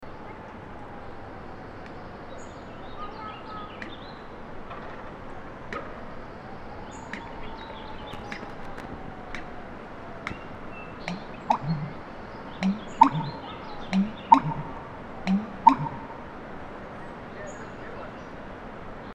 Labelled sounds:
American Bittern (Botaurus lentiginosus)
- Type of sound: song
- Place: Pinto Lake, Watsonville, Santa Cruz County, California, United States
- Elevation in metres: 30
- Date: 2015-05-18 13:41